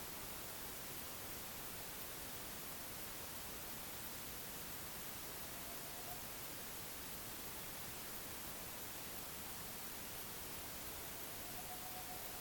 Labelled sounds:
Boreal Owl (Aegolius funereus)
- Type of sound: song